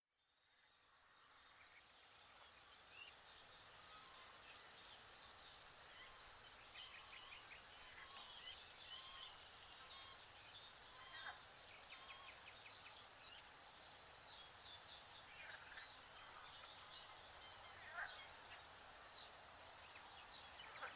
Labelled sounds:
Eurasian Blue Tit (Cyanistes caeruleus)
- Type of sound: song
- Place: Nereto, TE, Italy
- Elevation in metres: 80
- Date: 2018-04-15 09:00
- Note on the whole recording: On the edge of a little pond